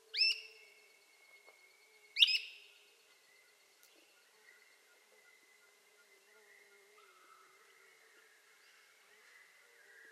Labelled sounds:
Nutting's Flycatcher (Myiarchus nuttingi)